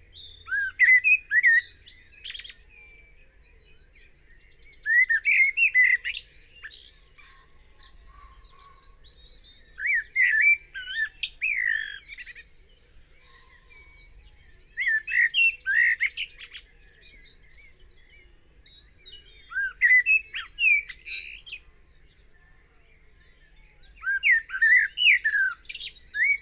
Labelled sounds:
Common Blackbird (Turdus merula)
- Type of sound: song